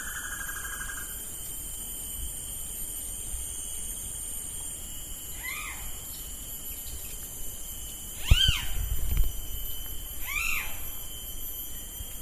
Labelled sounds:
Banded Broadbill (Eurylaimus javanicus)